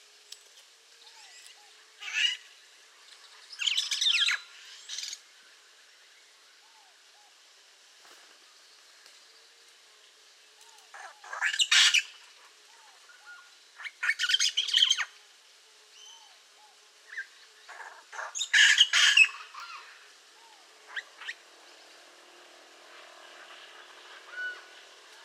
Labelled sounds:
Mexican Cacique (Cassiculus melanicterus)
- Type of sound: call